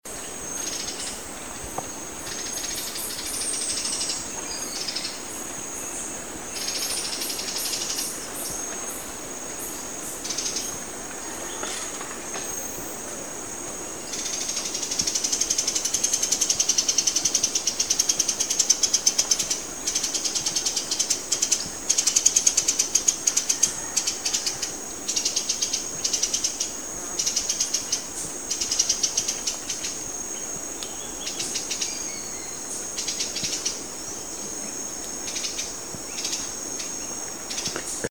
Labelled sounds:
Stripe-throated Wren (Cantorchilus leucopogon)
- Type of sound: alarm call
- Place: Esmeraldas: Tesoro Escondido, Ecuador
- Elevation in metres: 240
- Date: 2021-02-16 10:15